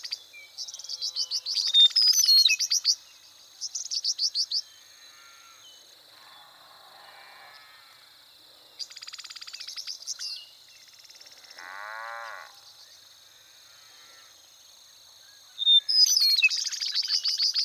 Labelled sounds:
Eastern Meadowlark (Sturnella magna)